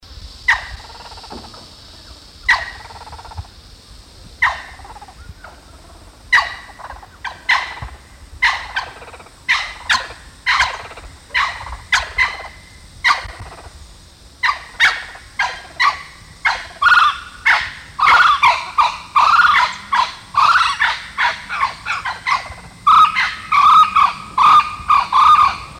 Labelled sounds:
Blue-winged Kookaburra (Dacelo leachii)
- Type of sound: song
- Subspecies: intermedia
- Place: below Varirata National Park, National Capital District, Papua New Guinea
- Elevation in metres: 500
- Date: 2007-01-02 14:20
- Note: Seen well. Ref.: NK (B 53-58)